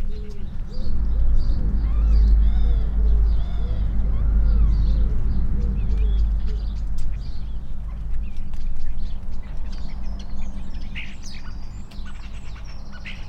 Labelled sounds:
Common Starling (Sturnus vulgaris)